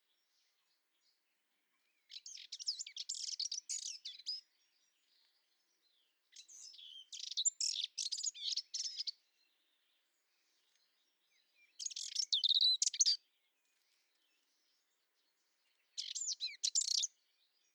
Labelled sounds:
Moltoni's Warbler (Curruca subalpina)